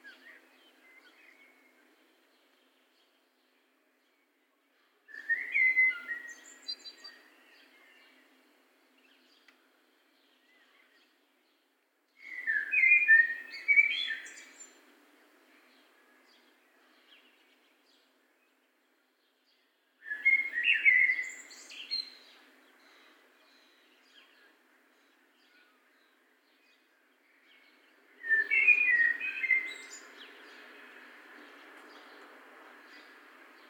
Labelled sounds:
Common Blackbird (Turdus merula)
- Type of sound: song